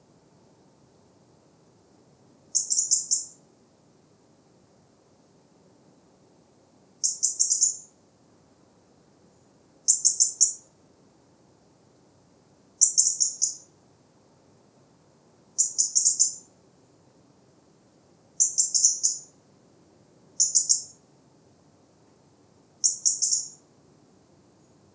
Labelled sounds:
European Robin (Erithacus rubecula)
- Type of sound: call